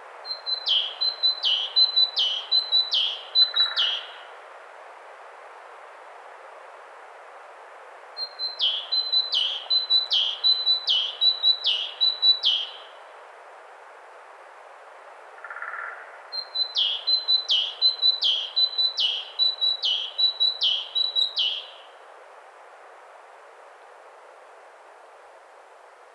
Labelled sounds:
Great Tit (Parus major)
- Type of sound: song